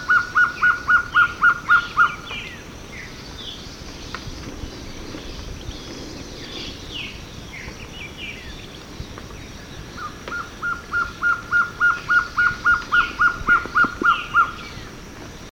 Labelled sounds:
Gartered Trogon (Trogon caligatus)
- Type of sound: song